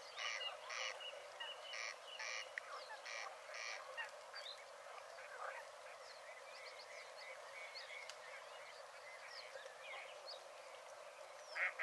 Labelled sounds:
Corn Crake (Crex crex)
- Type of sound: song